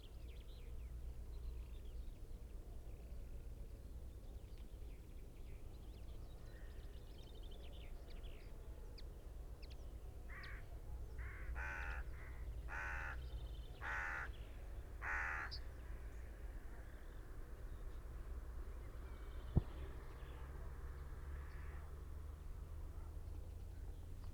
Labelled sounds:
Carrion Crow (Corvus corone)